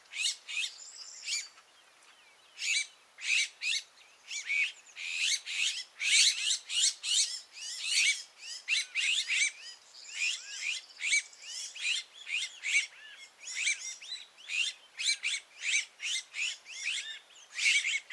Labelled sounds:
Iberian Magpie (Cyanopica cooki)